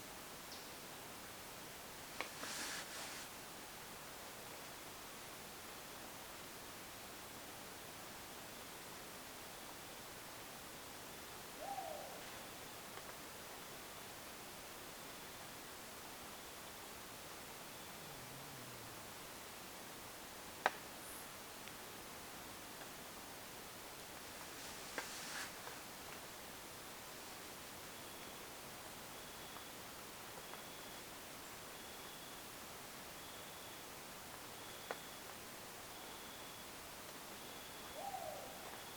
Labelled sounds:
African Wood Owl (Strix woodfordii)
- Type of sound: call